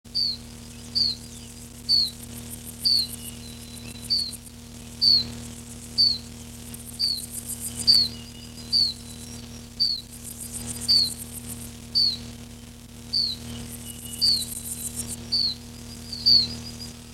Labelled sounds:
Pine Bunting (Emberiza leucocephalos)
- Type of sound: call
- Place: Ekhirit-Bulagatsky District, Irkutskaya oblast', Russian Federation
- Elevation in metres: 550
- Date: 1993-06-14 13:00